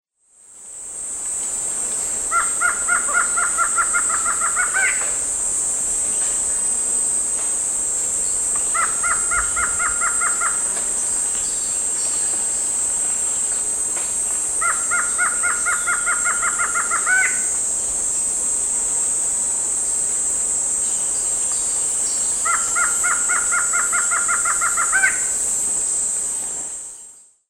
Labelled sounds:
Black-crowned Antshrike (Thamnophilus atrinucha)
- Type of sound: song
- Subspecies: atrinucha
- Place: Pichincha: Pedro Vicente de Maldonado, Ecuador
- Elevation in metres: 500